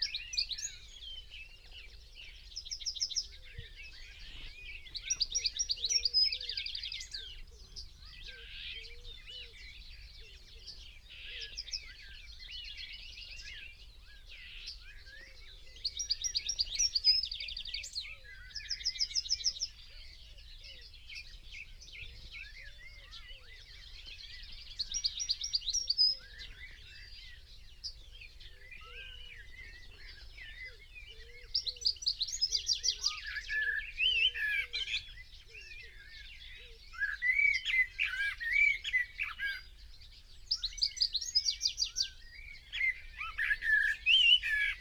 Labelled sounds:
European Goldfinch (Carduelis carduelis)
- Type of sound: song